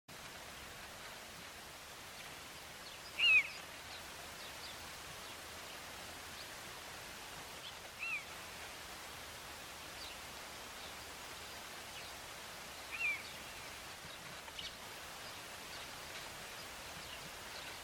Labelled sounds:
Common Buzzard (Buteo buteo)
- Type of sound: flight call
- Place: arroyo algarbe, hinojos, huelva, andalucía, Spain
- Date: 2015-11-27
- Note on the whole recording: Obtenido por audiotrampeo y filtrado. Pausas naturales acortadas. El lugar es un arroyo, ahora seco, en el que hay todo un mosaico de ecosistemas. La mayor parte de la cobertura vegetal originaria ha sido eliminada pero todavía quedan algunas zonas de eneal, tarajal y bosquetes de álamos enormes. Más lejos hay manchas de cultivos, pinares, incluso algunos bosques de quercíneas